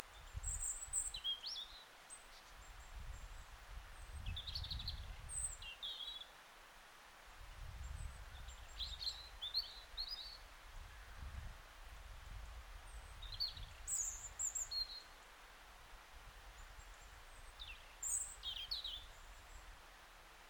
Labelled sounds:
European Robin (Erithacus rubecula)
- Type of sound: song
- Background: Eurpean Robin (Erithacus rubecula) and Great Tit (Parus major)
- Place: Parc del Laberint d'Horta, Barcelona, Catalunya, Spain
- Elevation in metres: 160
- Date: 2017-02-17 16:30
- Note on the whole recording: Recording filtered to remove background noise. Recording done on a suburban city park. It is the same bird as in recordsing XC356350. Singing from a tree bracnh aprox. 2,5 meters high